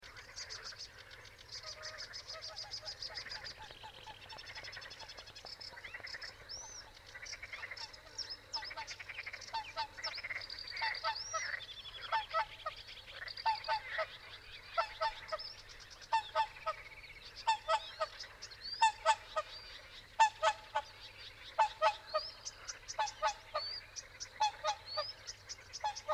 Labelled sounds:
Whooper Swan (Cygnus cygnus)
- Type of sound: flight call
- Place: Rumbasgals, Otaņķu pagasts, Nīca Municipality, Latvia
- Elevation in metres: 0
- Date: 2020-06-21 04:30